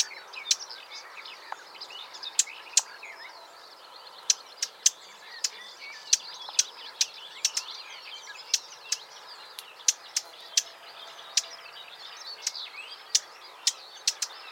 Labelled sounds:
Common Whitethroat (Curruca communis)
- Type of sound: call